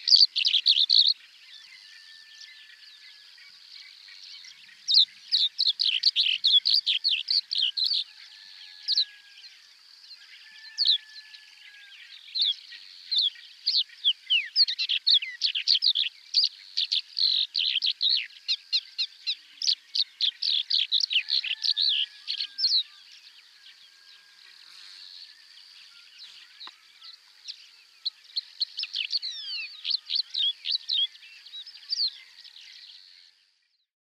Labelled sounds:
Somali Short-toed Lark (Alaudala somalica)
- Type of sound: song